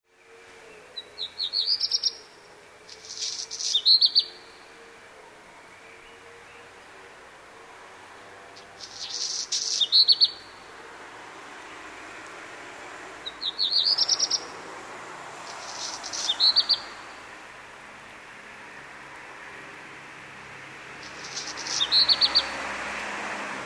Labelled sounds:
Black Redstart (Phoenicurus ochruros)
- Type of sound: song
- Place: Binckhorstlaan, Den Haag, ZH, Netherlands
- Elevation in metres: 0
- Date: 2011-07-11 04:47
- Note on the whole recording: Part 2 of 2. On roof edge of company building. [52.065, 4.341]